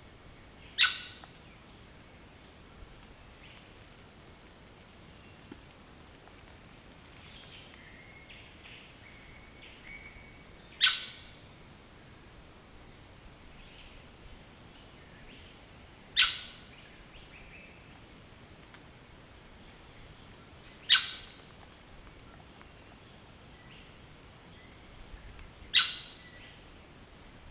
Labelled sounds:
Tooth-billed Bowerbird (Scenopoeetes dentirostris)
- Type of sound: song